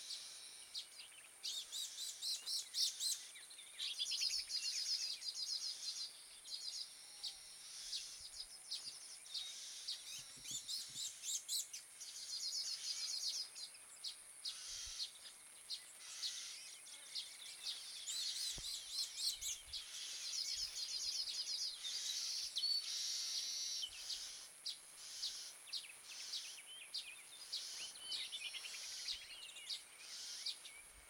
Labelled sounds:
Baya Weaver (Ploceus philippinus)